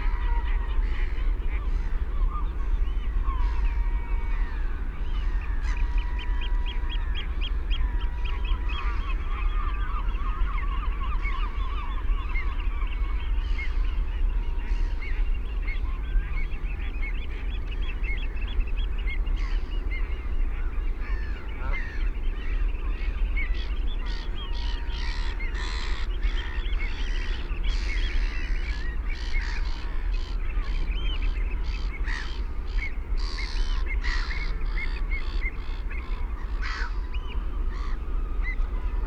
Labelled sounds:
Canada Goose (Branta canadensis)
- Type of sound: call